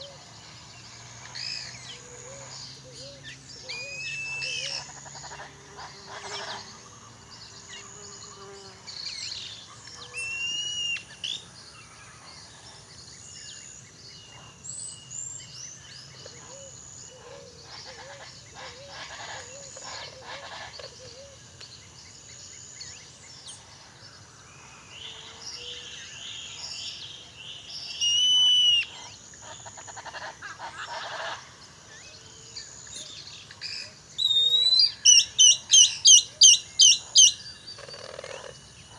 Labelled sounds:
Rusty-margined Flycatcher (Myiozetetes cayanensis)
- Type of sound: song
- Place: Piedras, Tolima, Colombia
- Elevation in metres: 650
- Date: 2022-04-17 08:06